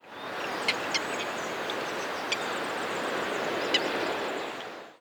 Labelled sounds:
White-tailed Tropicbird (Phaethon lepturus)
- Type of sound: flight call
- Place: Falaise des Hirondelles, Saint Joseph, France
- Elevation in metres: 30
- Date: 2017-10-08 11:00